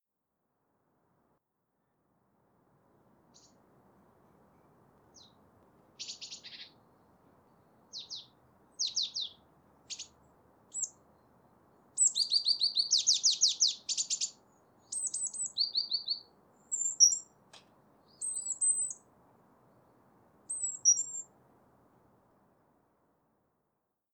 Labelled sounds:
Great Tit (Parus major)
- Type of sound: call
- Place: Arnhem, Arnhem, Gelderland, Netherlands
- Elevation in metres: 10
- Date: 2017-10-30 07:56